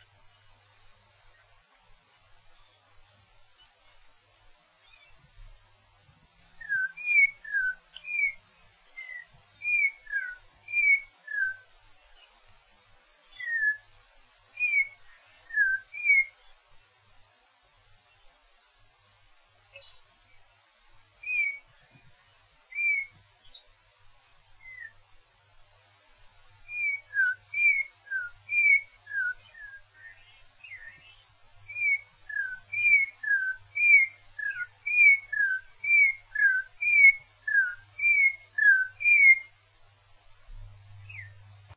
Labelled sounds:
Orange-backed Troupial (Icterus croconotus)
- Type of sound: song